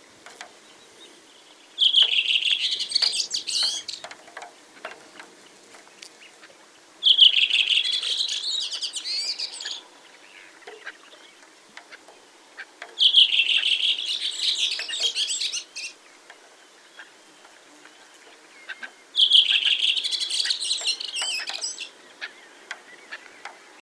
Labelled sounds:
Redwing (Turdus iliacus)
- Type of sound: song